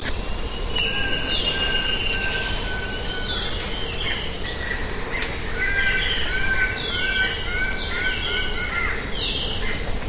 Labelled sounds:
Plain-winged Antshrike (Thamnophilus schistaceus)
- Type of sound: song
- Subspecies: schistaceus
- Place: Belterra, Bacia 357, PA, Brazil
- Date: 2010-12-03